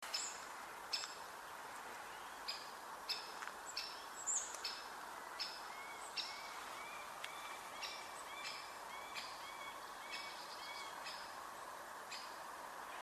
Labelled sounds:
Great Spotted Woodpecker (Dendrocopos major)
- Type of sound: call
- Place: Königstuhl Heidelberg, Germany
- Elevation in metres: 550
- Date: 2019-02-20 10:35